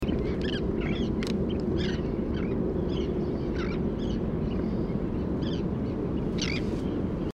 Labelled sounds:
Lesser Crested Tern (Thalasseus bengalensis)
- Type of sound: flight call
- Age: adult
- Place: Tubli, Muḥāfaẓat al-ʿĀṣimah, Bahrain
- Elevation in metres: 0
- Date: 2021-04-11 09:00